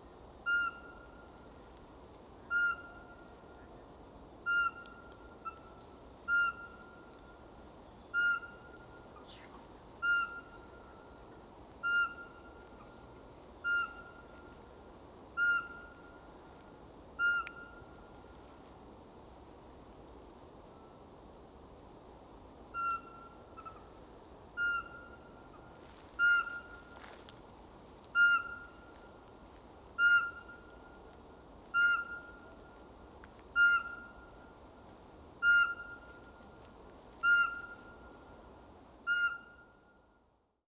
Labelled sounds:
Eurasian Pygmy Owl (Glaucidium passerinum)
- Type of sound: song